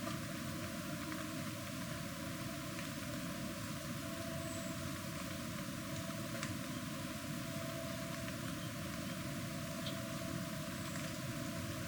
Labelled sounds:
Common Blackbird (Turdus merula)